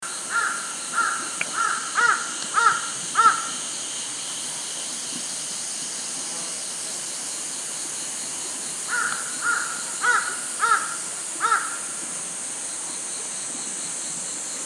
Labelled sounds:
Large-billed Crow (Corvus macrorhynchos)
- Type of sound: call
- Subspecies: connectens
- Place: Oku area, Kunigami, Okinawa Prefecture, Japan
- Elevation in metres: 190
- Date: 2013-06-14 09:18
- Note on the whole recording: [Very quiet calls of Pryer's Woodpecker near a nest also on this track]